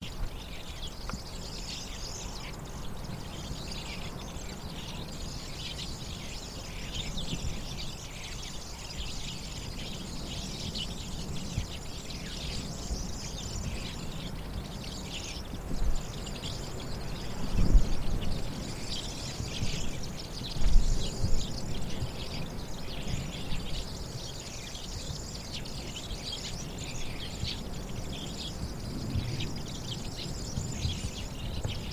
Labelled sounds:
Corn Bunting (Emberiza calandra)
- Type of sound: call
- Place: Gmina Kruszyna (near Kruszyna), częstochowski, śląskie, Poland
- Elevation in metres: 240
- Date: 2019-12-14 13:00